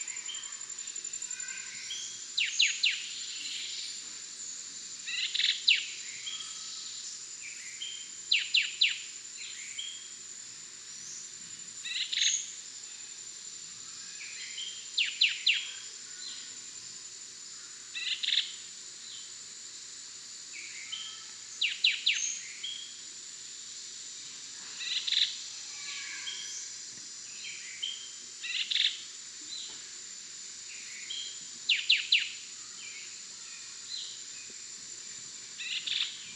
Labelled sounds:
Spot-crowned Euphonia (Euphonia imitans)
- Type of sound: song